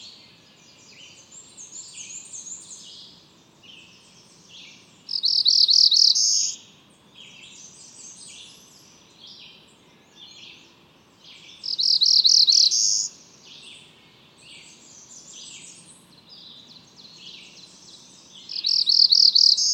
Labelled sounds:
Cerulean Warbler (Setophaga cerulea)
- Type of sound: song